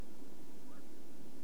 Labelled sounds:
Black-crowned Night Heron (Nycticorax nycticorax)
- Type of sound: nocturnal flight call
- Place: Beaumont-lès-Valence, Drôme, Auvergne-Rhône-Alpes, France
- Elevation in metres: 150
- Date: 2020-03-22 23:08